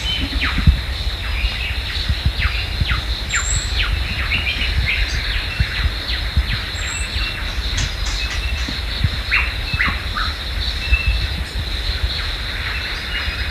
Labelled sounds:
Mottled Flowerpecker (Dicaeum tristrami)
- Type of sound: call